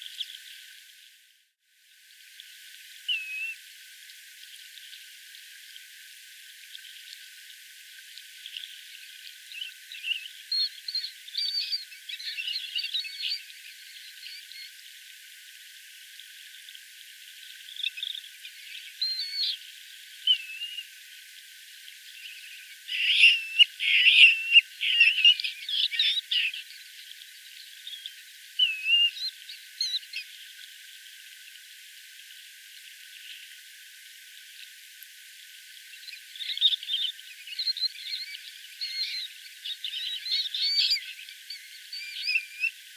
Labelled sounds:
Grey Plover (Pluvialis squatarola)